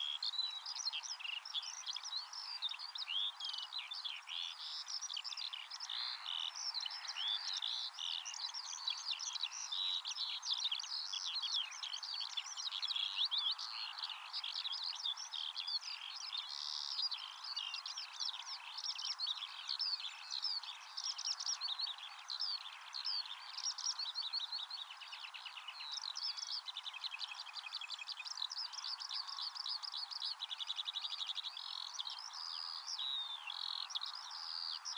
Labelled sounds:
Eurasian Skylark (Alauda arvensis)
- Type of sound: song